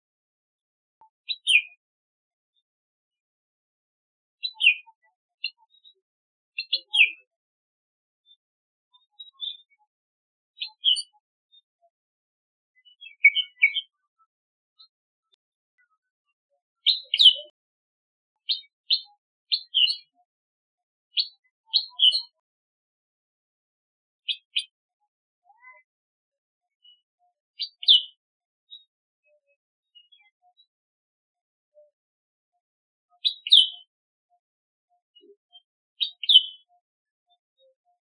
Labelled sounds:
Red-whiskered Bulbul (Pycnonotus jocosus)
- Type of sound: song
- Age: adult
- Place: Kurul, Alibag Taluka, Raigad District, Maharashtra, India
- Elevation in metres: 10
- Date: 2020-02-01 13:36
- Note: The bird was eating fresh, wild berries which are now plentifully available on the shrubs and was giving calls. Background hum & hiss has been removed